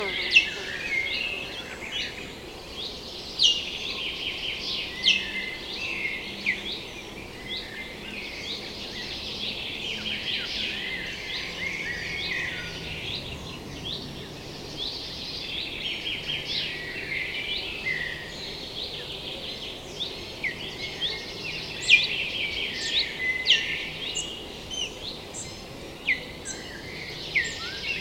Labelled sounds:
Western Osprey (Pandion haliaetus)
- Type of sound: song
- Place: Hummelstaviken, Trögden, Uppland, Sweden
- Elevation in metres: 0
- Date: 2019-06-05 10:30